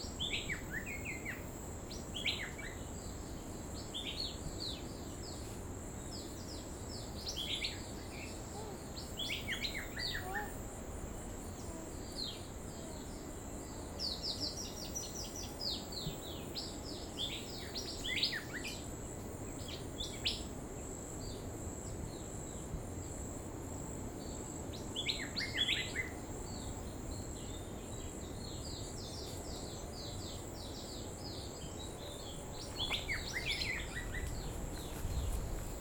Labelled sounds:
Melanesian Whistler (Pachycephala chlorura)
- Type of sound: song